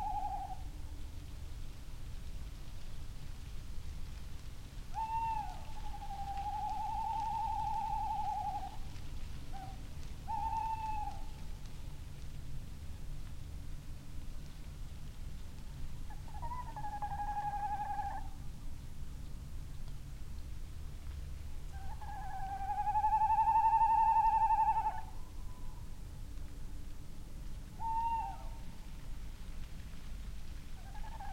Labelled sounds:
Tawny Owl (Strix aluco)
- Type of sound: call